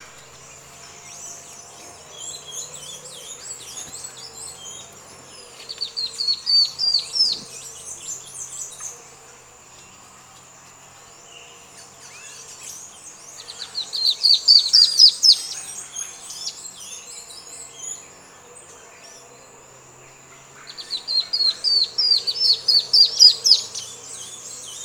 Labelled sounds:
Black-throated Antbird (Myrmophylax atrothorax)
- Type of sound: song
- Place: Reserva Natural Playa Guio, San José del Guaviare, Guaviare, Colombia
- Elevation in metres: 180
- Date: 2013-07-02 09:40